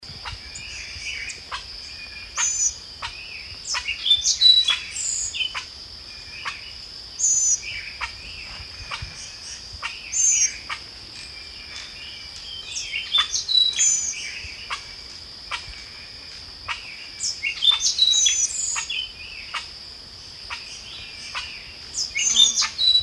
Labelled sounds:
Crested Oropendola (Psarocolius decumanus)
- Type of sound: call
- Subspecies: melanterus
- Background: Catharus aurantiirostris? (song), Turdus flavipes (song)
- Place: Magdalena: San Lorenzo ridge, Sierra Nevada de Santa Marta, Colombia
- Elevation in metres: 1450
- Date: 2007-02-23 08:45
- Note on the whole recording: Humid forest with coffee. Krabbe (2008) cut 3. Tape reference: B 294-307